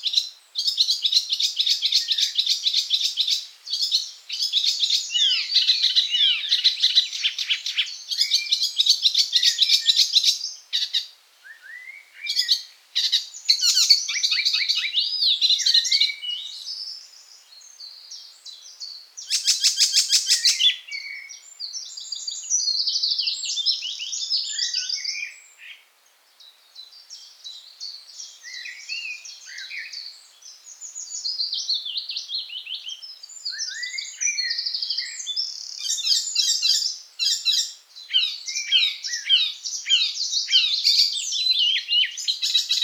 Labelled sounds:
Icterine Warbler (Hippolais icterina)